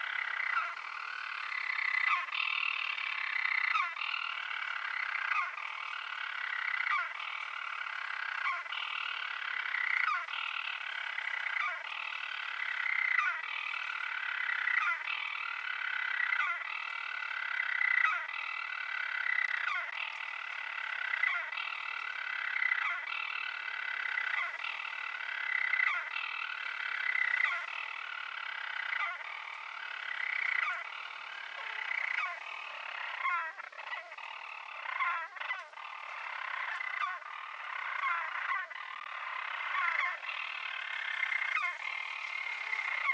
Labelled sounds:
European Storm Petrel (Hydrobates pelagicus)